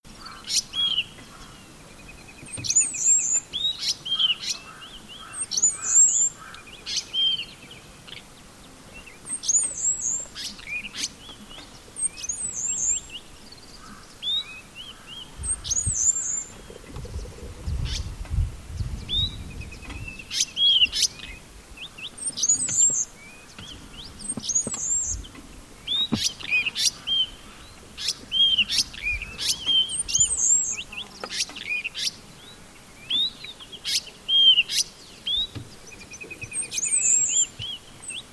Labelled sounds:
Fiscal Flycatcher (Melaenornis silens)
- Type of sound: song
- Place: Cradock, Stormberg District, Eastern Cape, South Africa
- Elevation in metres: 1200
- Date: 2015-10-24 10:30
- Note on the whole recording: A pair of these birds seen calling from the top of a large shrub in Karoo shrub